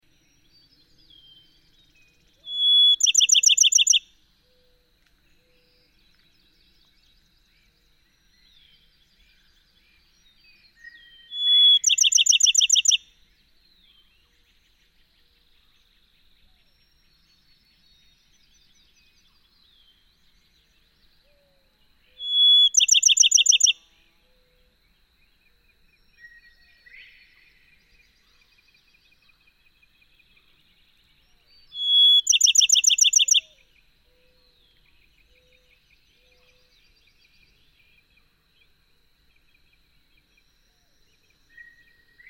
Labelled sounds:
Bachman's Sparrow (Peucaea aestivalis)
- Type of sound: song
- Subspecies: aestivalis
- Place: Three Lakes WMA, Prairie Lakes Unit, Osceola Co., Florida, United States
- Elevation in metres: 20
- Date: 2012-05-21 08:00
- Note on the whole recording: natural vocalization; daytime song from a bird perched high in a tall pine; note the longer intervals between songs than in evening song